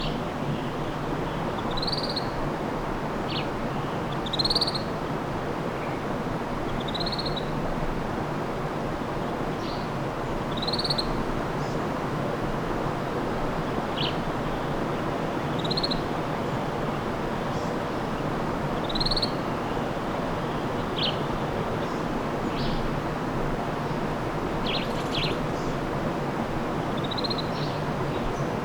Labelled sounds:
Tropical Kingbird (Tyrannus melancholicus)
- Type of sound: call
- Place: Cayo; San Miguel Line, Belize
- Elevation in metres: 410
- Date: 2016-05-12 06:00
- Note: Loud water noise. Field Number: BZ2016 JRS 069